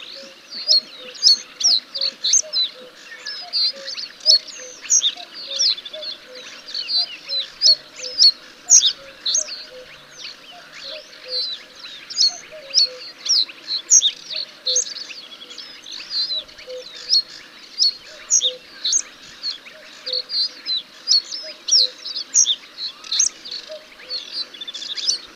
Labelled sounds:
Common Reed Bunting (Emberiza schoeniclus)